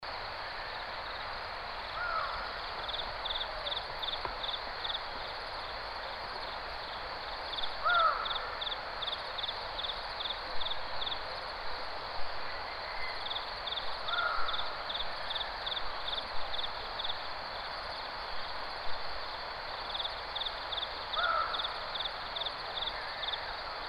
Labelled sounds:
Giant Scops Owl (Otus gurneyi)
- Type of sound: song
- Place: Mount Kitanglad, Mindanao, Philippines
- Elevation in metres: 2500
- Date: 2001-02-13 04:53